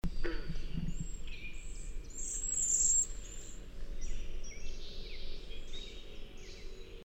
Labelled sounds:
Cedar Waxwing (Bombycilla cedrorum)
- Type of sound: call
- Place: Caroline (near Brooktondale), Tompkins County, New York, United States
- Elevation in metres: 460
- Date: 2018-06-13 07:30